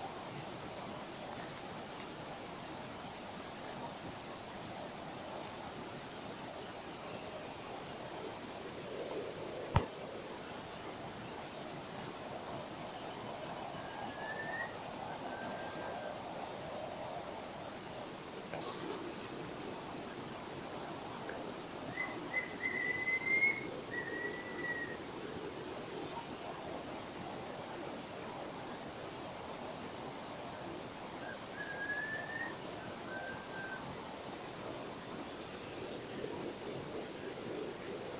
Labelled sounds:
Western Striolated Puffbird (Nystalus obamai)
- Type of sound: song